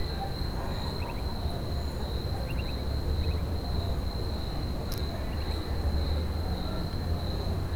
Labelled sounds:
Upland Sandpiper (Bartramia longicauda)
- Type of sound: flight call
- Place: Rosario, Santa Fe, Argentina
- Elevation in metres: 30
- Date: 2024-02-27 22:05
- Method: in the hand
- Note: Two bird calling (fly). Dos aves vocalizando en vuelo